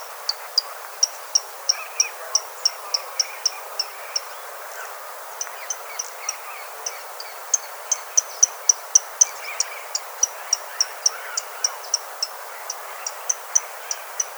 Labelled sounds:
Streak-fronted Thornbird (Phacellodomus striaticeps)